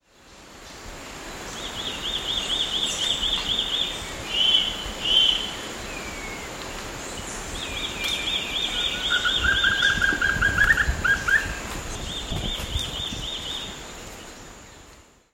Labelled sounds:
Lemon-chested Greenlet (Hylophilus thoracicus)
- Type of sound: song
- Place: Rio Grande forest reserve, Bolívar, Venezuela
- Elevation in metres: 160
- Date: 2015-01-05 00:00